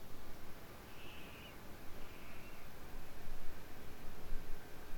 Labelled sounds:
Water Rail (Rallus aquaticus)
- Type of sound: nocturnal flight call
- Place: Clevedon, North Somerset, England, United Kingdom
- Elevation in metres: 10
- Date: 2020-05-26 00:16